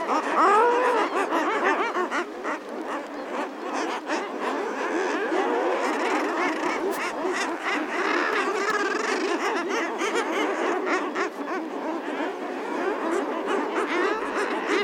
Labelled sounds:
Common Murre (Uria aalge)
- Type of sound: call